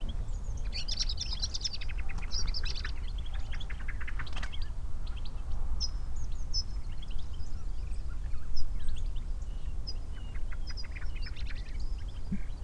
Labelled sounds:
Common Blackbird (Turdus merula)
- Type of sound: call, flight call, subsong
- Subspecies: merula
- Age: adult
- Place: Ryedale District, (near West Lutton), North Yorkshire, England, United Kingdom
- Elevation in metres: 90
- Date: 2019-11-26 09:22
- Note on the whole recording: Blackbird call soundscape ... not filtered ... SASS ... background noise ... birds feeding on hedgerow berries